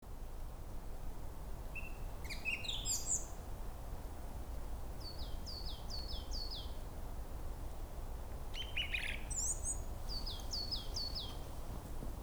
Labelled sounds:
Song Thrush (Turdus philomelos)
- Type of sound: song
- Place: Noyabrsk, Gorod Noyabr'sk, Yamalo-Nenetskiy, Russian Federation
- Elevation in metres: 100
- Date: 2018-05-25 04:00